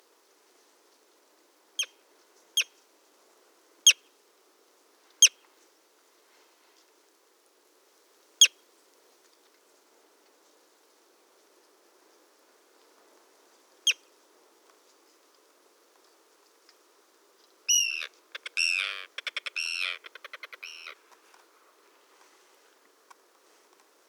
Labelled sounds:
Arctic Tern (Sterna paradisaea)
- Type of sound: call
- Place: Allaikhovsky District, Sakha Republic, Russian Federation
- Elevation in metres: 10
- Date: 2017-07-08 16:00